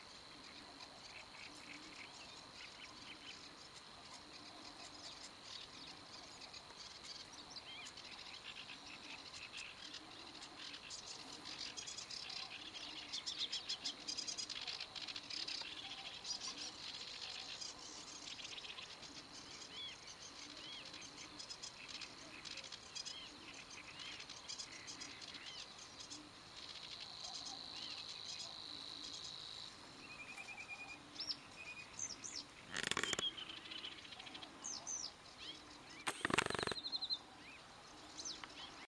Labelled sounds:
Savi's Warbler (Locustella luscinioides)
- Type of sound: song